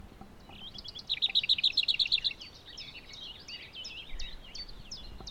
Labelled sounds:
Lesser Whitethroat (Curruca curruca)
- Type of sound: song
- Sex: male
- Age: adult
- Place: Steps Hill, United Kingdom
- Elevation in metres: 240
- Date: 2020-05-06 10:00